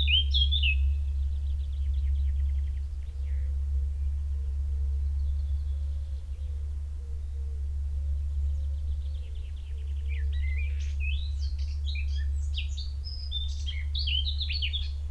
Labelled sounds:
Eurasian Blackcap (Sylvia atricapilla)
- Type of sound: song